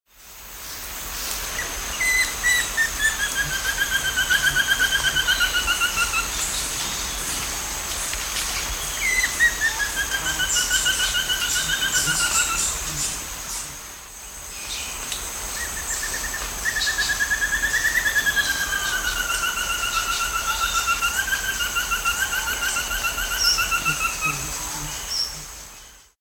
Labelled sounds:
Black-striped Woodcreeper (Xiphorhynchus lachrymosus)
- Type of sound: song, long song
- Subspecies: lachrymosus
- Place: Esmeraldas: La Pampa near Cayapas-Mataje Ecological Reserve, Ecuador
- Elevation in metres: 5
- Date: 1999-12-16